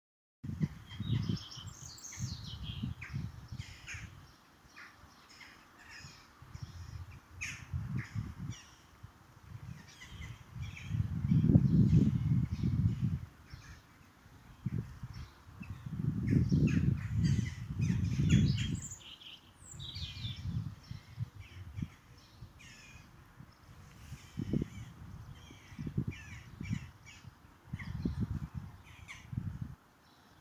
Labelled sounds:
Western Jackdaw (Coloeus monedula)
- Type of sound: call
- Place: Poppi, Provincia di Arezzo, Toscana, Italy
- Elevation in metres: 420
- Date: 2020-06-14 11:00